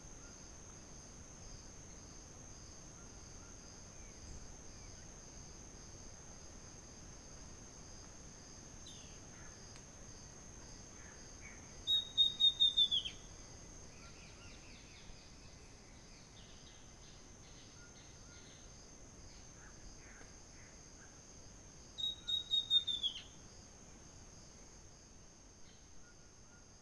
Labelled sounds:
Southern Chestnut-tailed Antbird (Sciaphylax hemimelaena)
- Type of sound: ? song